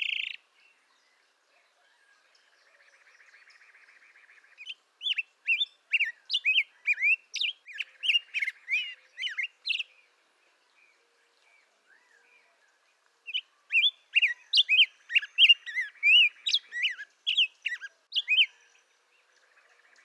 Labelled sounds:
Black-headed Grosbeak (Pheucticus melanocephalus)
- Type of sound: song